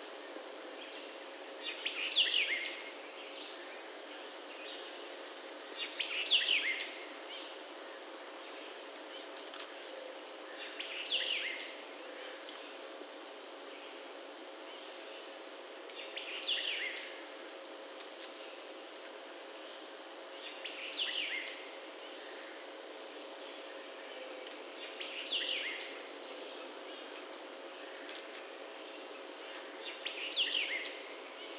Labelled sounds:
Pileated Woodpecker (Dryocopus pileatus)